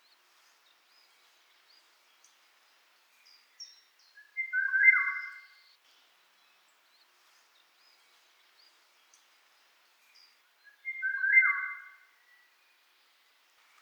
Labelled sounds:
Eurasian Golden Oriole (Oriolus oriolus)